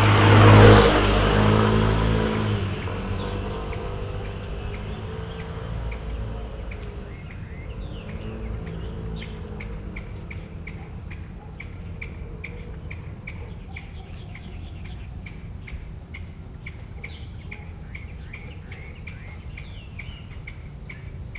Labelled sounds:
Taiwan Bamboo Partridge (Bambusicola sonorivox)
- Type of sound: alarm call
- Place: Longteng Bridge, Sanyi Township, Miaoli County, Taiwan
- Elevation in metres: 280
- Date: 2018-03-22 17:10
- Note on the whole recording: Tascam DR100 MKIII + Rode NTG3. About 5m away. The bird were flushed by something. Land in front of me and make this call. Pay attention to the motorbike noise